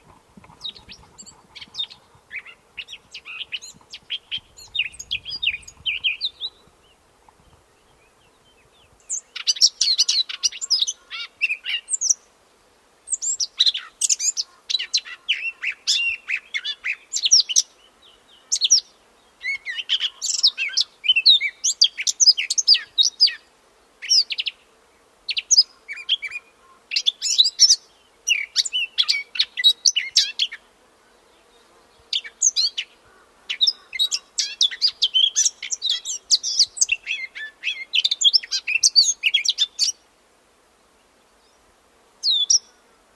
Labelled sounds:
Eurasian Blackcap (Sylvia atricapilla)
- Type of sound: song
- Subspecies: heineken
- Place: Isla de la Gomera (near Imada), Santa Cruz de Tenerife, Canarias, Spain
- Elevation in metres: 850
- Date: 2019-02-26 11:30